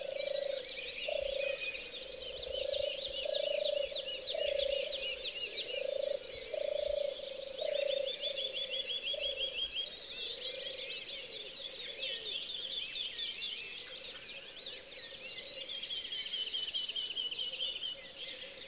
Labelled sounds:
European Turtle Dove (Streptopelia turtur)
- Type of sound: song
- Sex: male
- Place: Knyszyn Forest, Poland
- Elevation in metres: 150
- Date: 2015-04-27 06:00
- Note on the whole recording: location is not exact